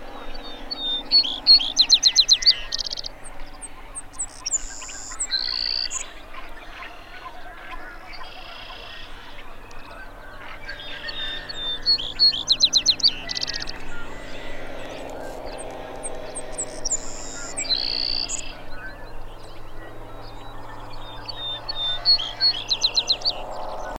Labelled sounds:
Vesper Sparrow (Pooecetes gramineus)
- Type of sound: song